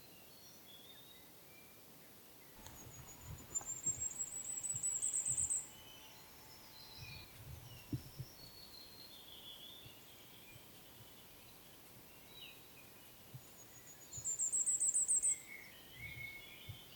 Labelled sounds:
Common Firecrest (Regulus ignicapilla)
- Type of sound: song